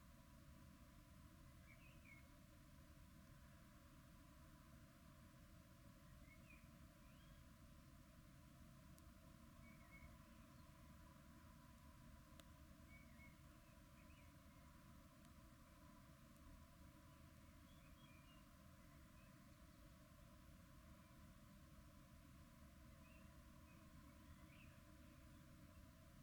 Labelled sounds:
Common Blackbird (Turdus merula)
- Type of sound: dawn song